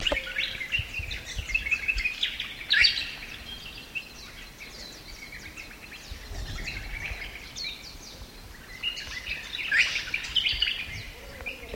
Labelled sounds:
Streak-breasted Honeyeater (Territornis reticulata)
- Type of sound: call
- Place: Timor Barat, Gunung Mutis, Indonesia
- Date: 1999-04-24